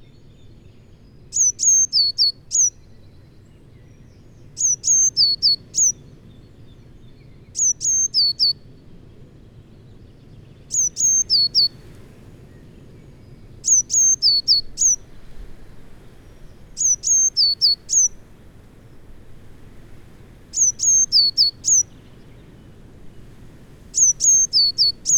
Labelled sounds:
Eurasian Blue Tit (Cyanistes caeruleus)
- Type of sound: song